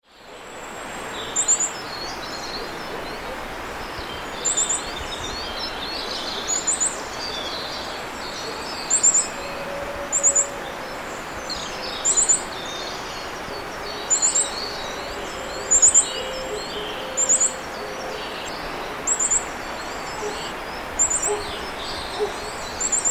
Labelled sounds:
Coal Tit (Periparus ater)
- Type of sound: call
- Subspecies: vieirae
- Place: Sisalde, Ames, A Coruña, Galicia, Spain
- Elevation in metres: 30
- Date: 2021-02-22 05:30